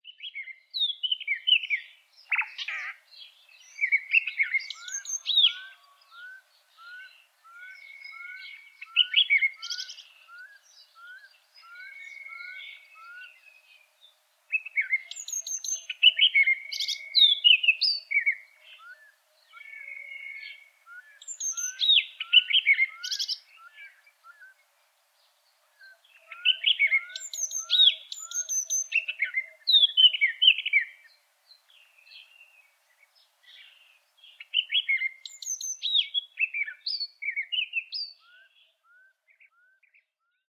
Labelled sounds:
White-throated Robin-Chat (Cossypha humeralis)
- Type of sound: song
- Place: City of Matlosana, Southern DC, North West, South Africa
- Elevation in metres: 1500
- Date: 2020-10-03 06:30